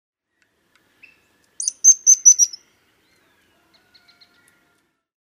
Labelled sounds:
Chestnut Piculet (Picumnus cinnamomeus)
- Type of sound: call
- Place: Ecoparque Los Besotes, Valledupar, Cesar, Colombia
- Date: 2021-11-13 06:30